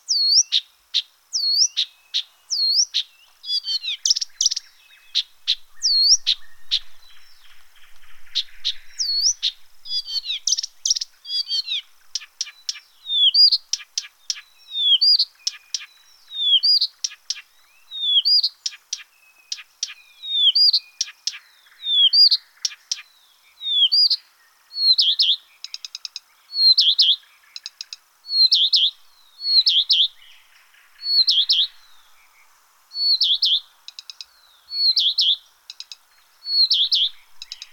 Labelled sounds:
Blyth's Reed Warbler (Acrocephalus dumetorum)